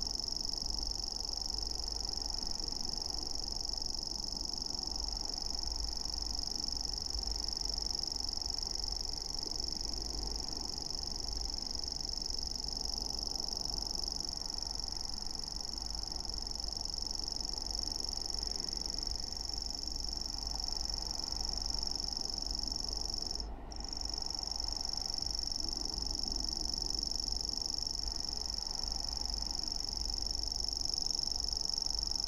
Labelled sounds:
Common Grasshopper Warbler (Locustella naevia)
- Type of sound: song